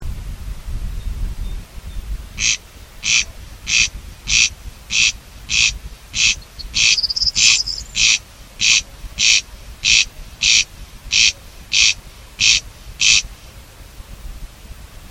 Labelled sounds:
Corn Crake (Crex crex)
- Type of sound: song
- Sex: male
- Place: Sveti Iliya, Strelcha, Pazardzhik Province, Bulgaria
- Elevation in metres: 480
- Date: 2015-05-03 16:10